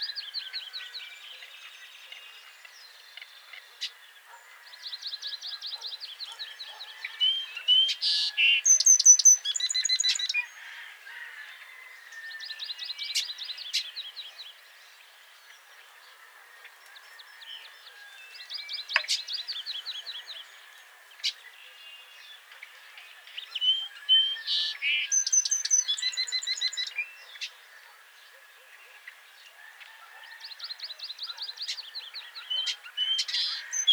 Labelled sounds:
Black-polled Yellowthroat (Geothlypis speciosa)